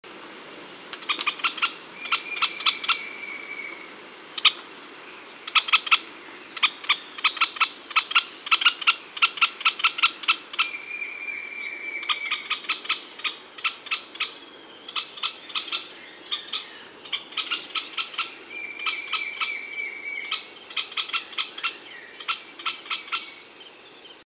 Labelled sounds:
Bahia Spinetail (Synallaxis cinerea)
- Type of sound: song
- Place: Boa Nova, BA - wet forest, Brazil
- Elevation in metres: 700
- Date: 2001-11-08 05:45
- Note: humid forest - in dense bamboo